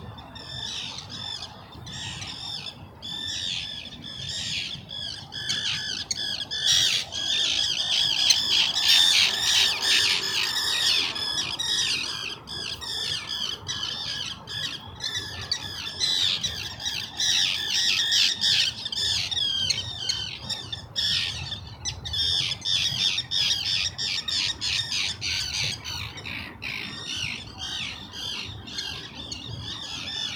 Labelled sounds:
Common Tern (Sterna hirundo)
- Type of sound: call, song
- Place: 大宁水库及其东部永定河废弃河道, Beijing, China
- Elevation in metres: 45
- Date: 2022-05-04 07:23